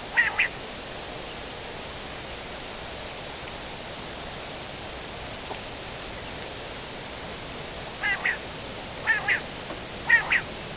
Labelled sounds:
Common Quail (Coturnix coturnix)
- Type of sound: song